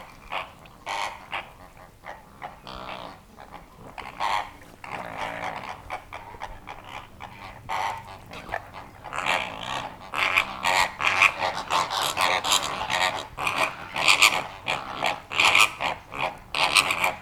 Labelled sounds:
Greater Flamingo (Phoenicopterus roseus)
- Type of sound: call